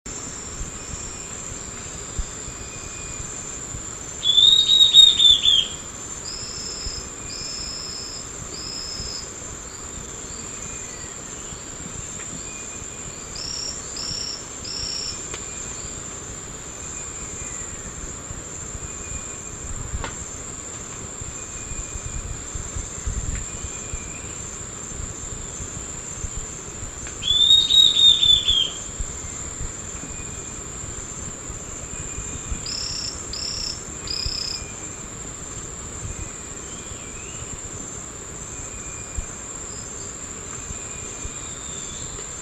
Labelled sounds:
Pacific Flatbill (Rhynchocyclus pacificus)
- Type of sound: song
- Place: Esmeraldas: 18.5 road km NNW Alto Tambo, Ecuador
- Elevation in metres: 450
- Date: 1992-02-17
- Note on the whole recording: Tape ref. XLVB 545-580